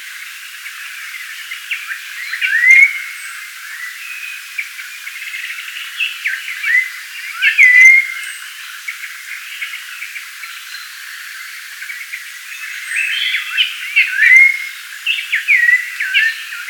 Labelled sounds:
Tanzanian Illadopsis (Illadopsis distans)
- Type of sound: song